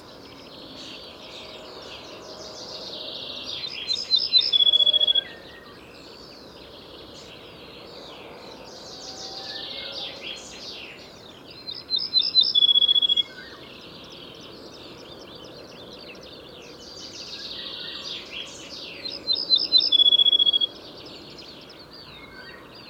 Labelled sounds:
Ortolan Bunting (Emberiza hortulana)
- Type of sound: song